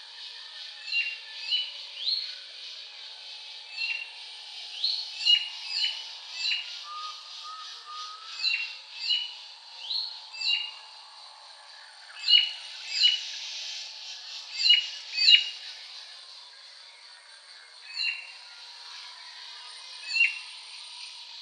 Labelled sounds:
Hauxwell's Thrush (Turdus hauxwelli)
- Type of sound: song